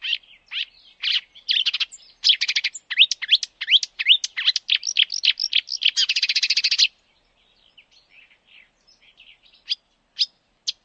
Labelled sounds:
Marsh Warbler (Acrocephalus palustris)